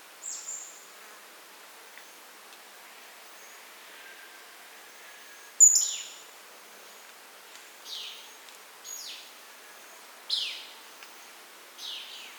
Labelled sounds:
Golden-headed Manakin (Ceratopipra erythrocephala)
- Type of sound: song